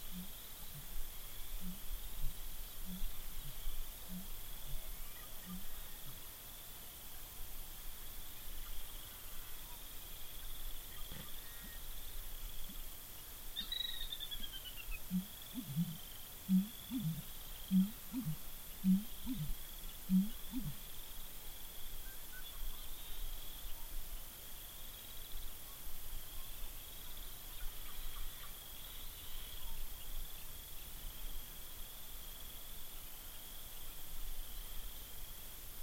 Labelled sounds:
American Bittern (Botaurus lentiginosus)
- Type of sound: pump-er-lunk